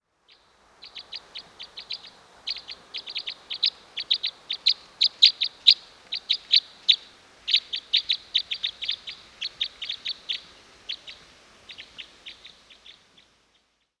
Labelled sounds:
Red Crossbill (Loxia curvirostra)
- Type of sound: flight call
- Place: Skäggheden, Falun Municipality, Dalarnas län, Sweden
- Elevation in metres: 160
- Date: 2020-01-19 13:00
- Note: A small flock flying over. Call type C (Robb 2000) or N4 (Rochefort, Martin 2019)